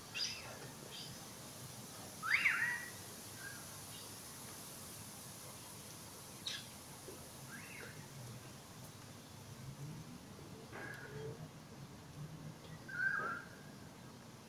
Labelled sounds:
Pied Currawong (Strepera graculina)